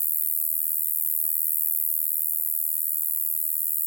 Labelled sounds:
Large Conehead (Ruspolia nitidula)
- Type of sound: calling song
- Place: Gemeinde Fraxern (near Fraxern), Feldkirch, Vorarlberg, Austria
- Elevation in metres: 1000
- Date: 2016-08-16 23:00